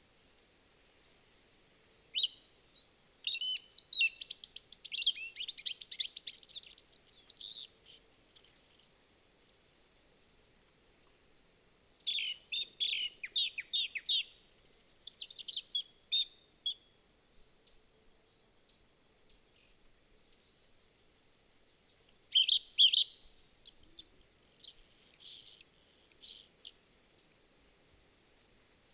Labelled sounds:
Yellow-legged Thrush (Turdus flavipes)
- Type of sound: song